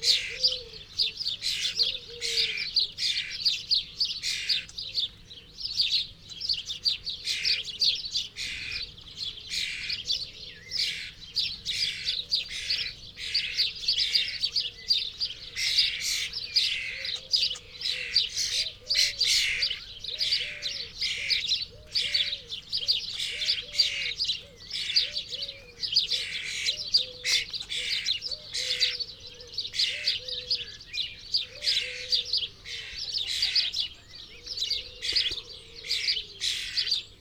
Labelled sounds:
Common Starling (Sturnus vulgaris)